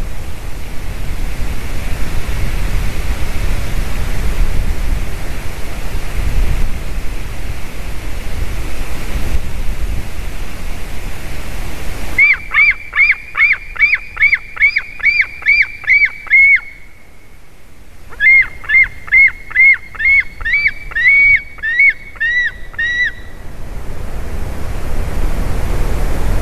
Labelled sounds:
White-tailed Eagle (Haliaeetus albicilla)